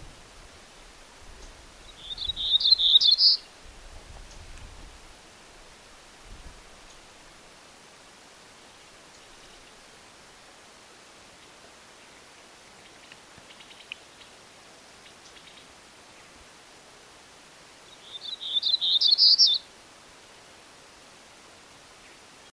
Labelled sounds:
Black-throated Grey Warbler (Setophaga nigrescens)
- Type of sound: song